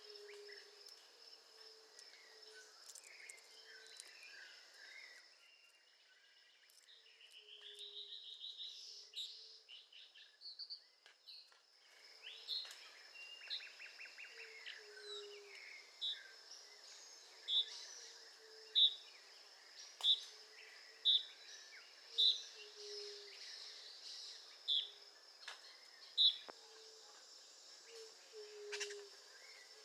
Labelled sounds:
Canyon Wren (Catherpes mexicanus)